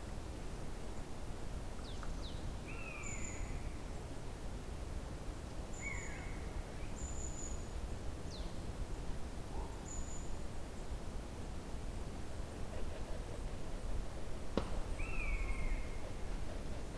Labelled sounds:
Northern Raven (Corvus corax)